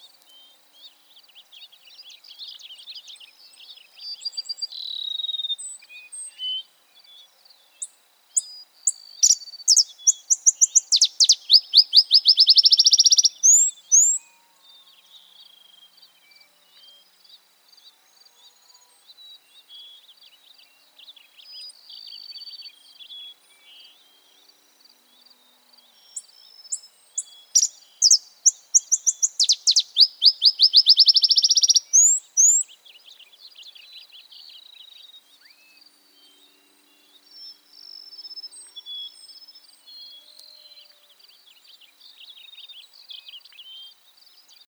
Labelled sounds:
Botteri's Sparrow (Peucaea botterii)
- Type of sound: song